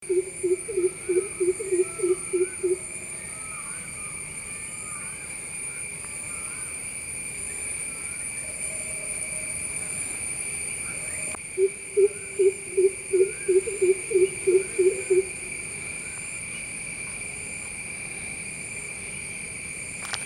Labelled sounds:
Greater Coucal (Centropus sinensis)
- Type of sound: song
- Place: Manipal, Udupi, Karnataka, India
- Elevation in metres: 100
- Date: 2018-07-04 08:00